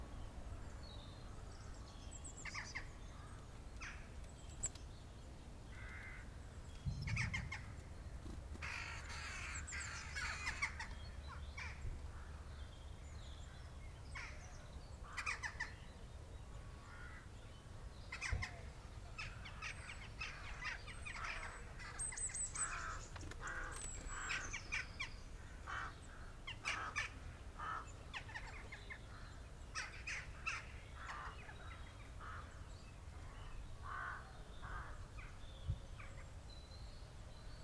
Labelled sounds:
Western Jackdaw (Coloeus monedula)
- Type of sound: call, flight call
- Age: adult
- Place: Ryedale District, (near Helperthorpe), North Yorkshire, England, United Kingdom
- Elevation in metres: 80
- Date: 2020-02-08 07:51
- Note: Jackdaw call ... LS14 ... Rode lavalier mics ... not filtered ... background noise ... lavs clipped to twigs ... taken from extended recording